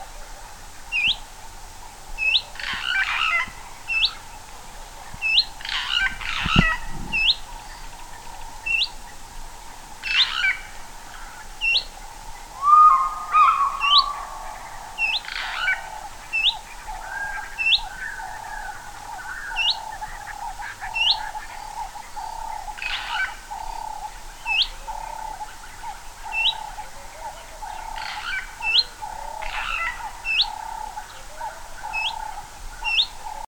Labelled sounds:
Willow Warbler (Phylloscopus trochilus)
- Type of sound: call